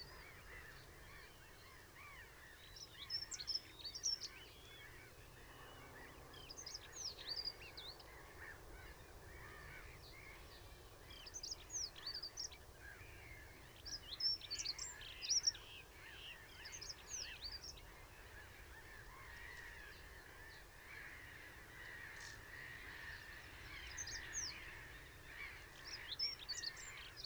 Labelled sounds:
Dunnock (Prunella modularis)
- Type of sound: song